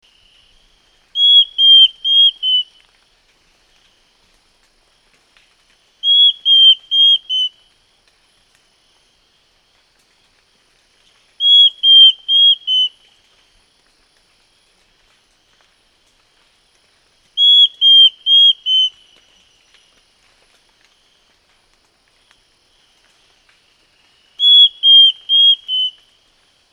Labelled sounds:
Cordillera Azul Antbird (Myrmoderus eowilsoni)
- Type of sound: song
- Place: Plataforma, San Martin, Peru
- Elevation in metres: 1600
- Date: 2016-10-10 08:30